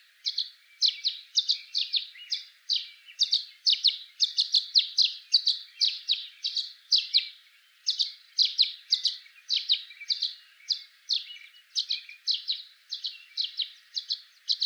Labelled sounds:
Violet-green Swallow (Tachycineta thalassina)
- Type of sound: song